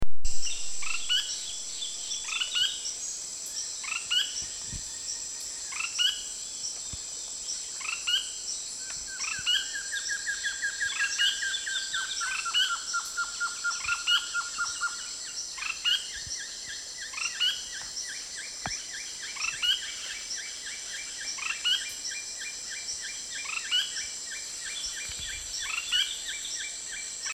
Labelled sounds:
Chestnut-throated Spinetail (Synallaxis cherriei)
- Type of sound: song
- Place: Manu Amazon Lodge, Peru
- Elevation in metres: 350
- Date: 2011-10-18